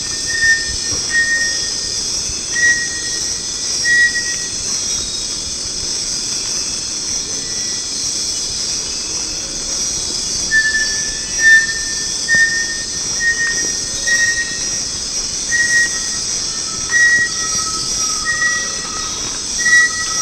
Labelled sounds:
Bartlett's Tinamou (Crypturellus bartletti)
- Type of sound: song